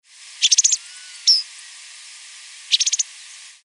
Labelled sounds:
White-browed Blackbird (Leistes superciliaris)
- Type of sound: song
- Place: Perdices, Entre Rios, Argentina
- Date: 2000-11-25